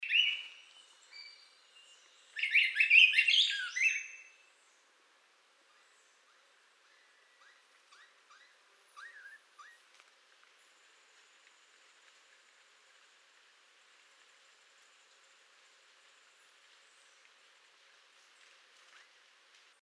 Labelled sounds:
Yellow Grosbeak (Pheucticus chrysopeplus)
- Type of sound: flight call
- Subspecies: aurantiacus
- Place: Campamento El Triunfo, Chiapas, Mexico
- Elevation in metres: 1900
- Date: 2015-03-25 08:42
- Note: a few song phrases (perched) then soft flight calls from 0:07 to 0:10